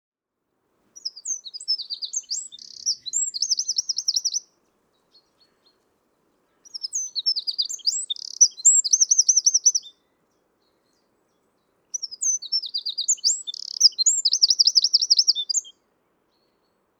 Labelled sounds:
Eurasian Wren (Troglodytes troglodytes)
- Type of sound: song
- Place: Helgøya, Ringsaker, Hedmark, Norway
- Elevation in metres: 280
- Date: 2019-04-09 11:35